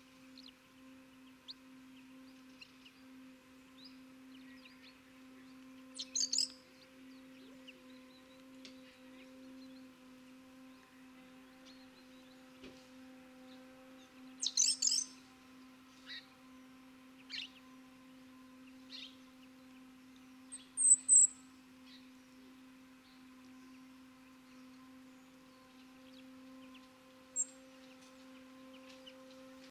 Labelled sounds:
European Robin (Erithacus rubecula)